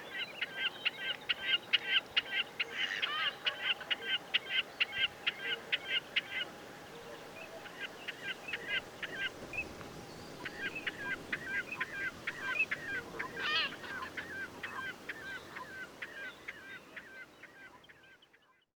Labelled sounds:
Common Snipe (Gallinago gallinago)
- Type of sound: song